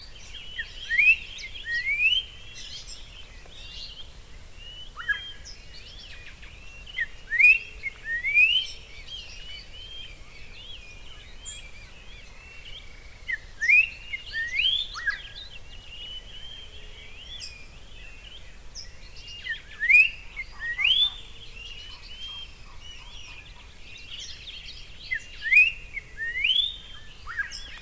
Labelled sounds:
Cinnamon-bellied Saltator (Saltator grandis)
- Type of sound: song
- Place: Cerro de San Juan, Nayarit 1000 -, Mexico
- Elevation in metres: 1500
- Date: 2002-04-06 09:30